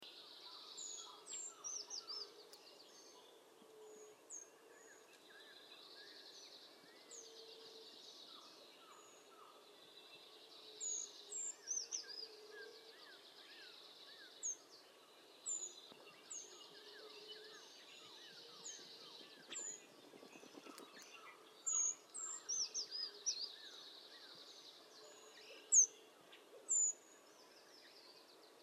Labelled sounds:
Mountain Trogon (Trogon mexicanus)
- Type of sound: song
- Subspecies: clarus
- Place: Reserva de la Chara Pinta (Tufted Jay Preserve), Sinaloa, Mexico
- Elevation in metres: 2100
- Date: 2019-04-21 06:27